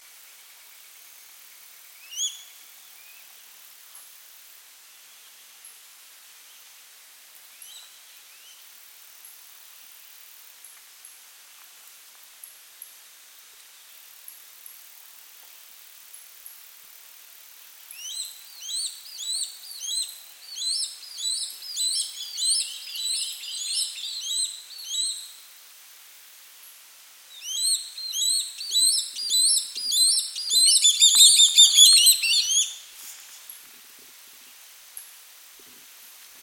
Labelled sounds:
Swallow-tailed Kite (Elanoides forficatus)
- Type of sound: flight call
- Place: Roura, Montagne des Chevaux, French Guiana
- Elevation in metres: 110
- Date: 2018-09-15 11:30